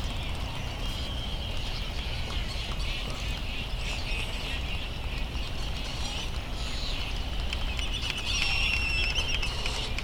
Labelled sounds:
Laysan Albatross (Phoebastria immutabilis)